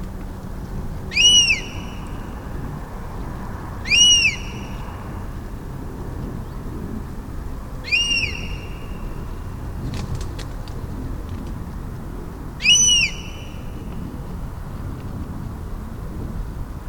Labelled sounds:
European Honey Buzzard (Pernis apivorus)
- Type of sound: call